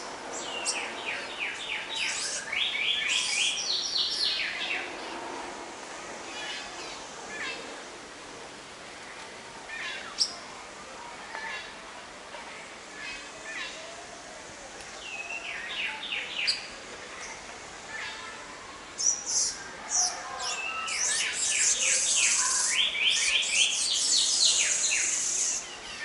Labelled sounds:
Dohrn's Warbler (Sylvia dohrni)
- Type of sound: song